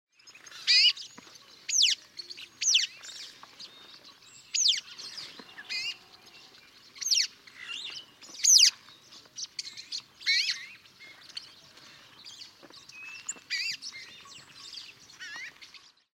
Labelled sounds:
Rufous-tailed Weaver (Histurgops ruficauda)
- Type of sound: call
- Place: Tarangire entrance road, Manyara, Tanzania
- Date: 2019-10-29 07:45